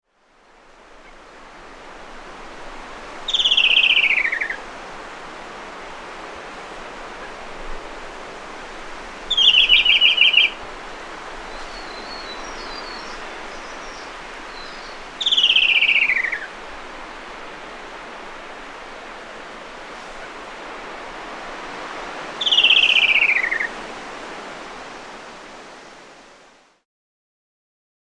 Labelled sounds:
Bar-winged Wren-Babbler (Spelaeornis troglodytoides)
- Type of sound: song
- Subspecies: unknown
- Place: Mount Fansipan, Vietnam
- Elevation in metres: 2800
- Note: New species for Vietnam